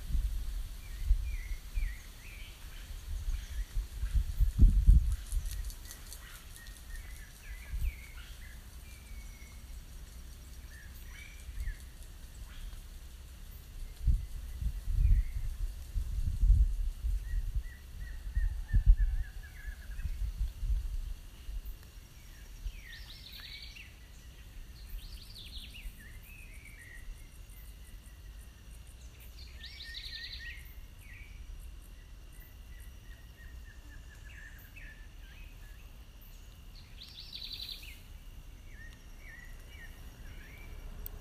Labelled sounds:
Plain Antvireo (Dysithamnus mentalis)
- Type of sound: song